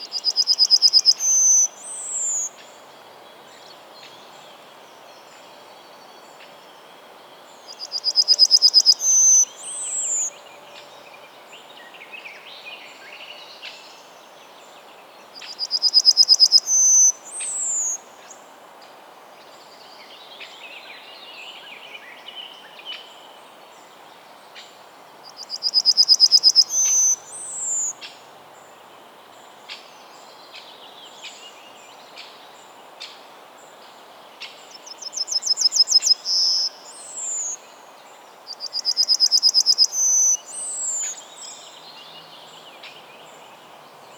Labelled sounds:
Yellowhammer (Emberiza citrinella)
- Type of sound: call